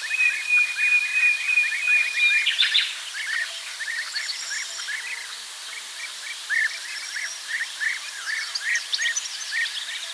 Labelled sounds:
European Bee-eater (Merops apiaster)
- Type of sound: flight call